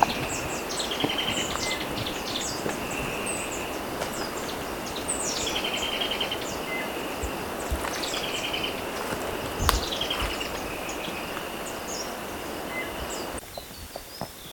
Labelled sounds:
Chestnut-faced Babbler (Zosterornis whiteheadi)
- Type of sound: call